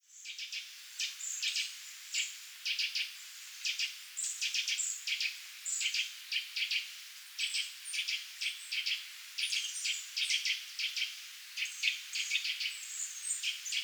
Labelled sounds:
Eurasian Nuthatch (Sitta europaea)
- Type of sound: alarm call
- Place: Berdorf, Echternach, Grevenmacher, Luxembourg
- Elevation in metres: 320
- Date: 2017-07-30 09:00